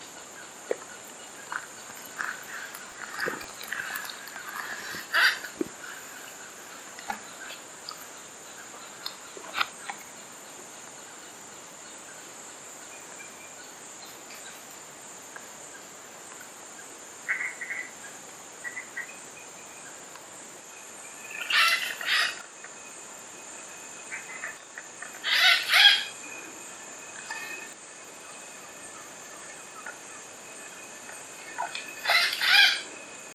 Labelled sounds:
Guianan Cock-of-the-rock (Rupicola rupicola)
- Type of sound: song